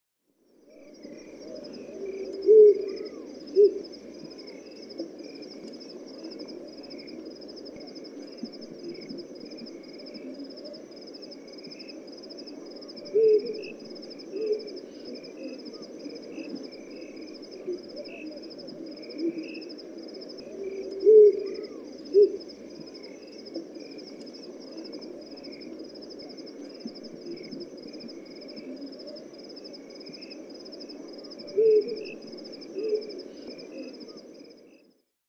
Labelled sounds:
Cape Eagle-Owl (Bubo capensis)
- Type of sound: song
- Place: Portuguese bridge, Debre Libanos, Ethiopia
- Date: 2015-11-30 19:30